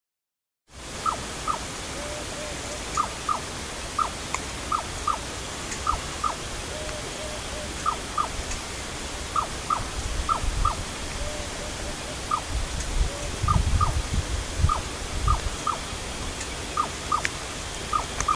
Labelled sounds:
Nubian Nightjar (Caprimulgus nubicus)
- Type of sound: song
- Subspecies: tamaricis
- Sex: male
- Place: Tamar, Southern District, Israel
- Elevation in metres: -370
- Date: 2013-05-23 22:30
- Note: Recorded from about 10 m. Only at such short distance the peculiar, soft and low-pitched 'ku-ku-ku' notes are audible